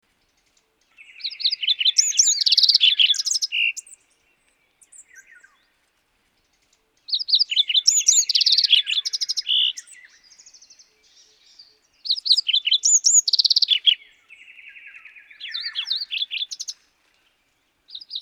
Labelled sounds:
Streaky Seedeater (Crithagra striolata)
- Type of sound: song
- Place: Harenna Forest, Ethiopia
- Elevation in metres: 2100
- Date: 2015-01-02 07:50
- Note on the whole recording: song from a bird moving through low scrub with lots of seeding plants along a road through primary forest